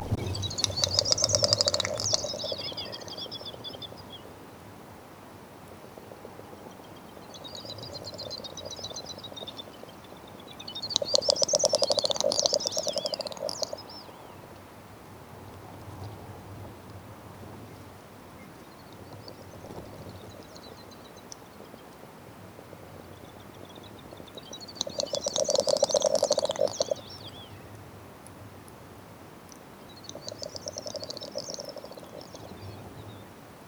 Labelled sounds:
Great Snipe (Gallinago media)
- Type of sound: song